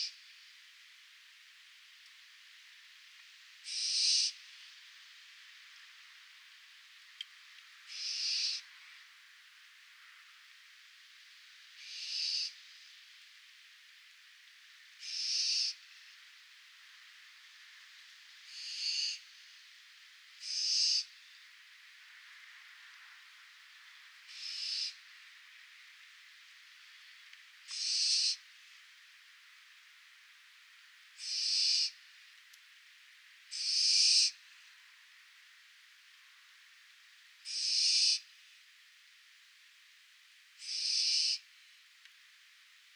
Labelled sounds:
Western Barn Owl (Tyto alba)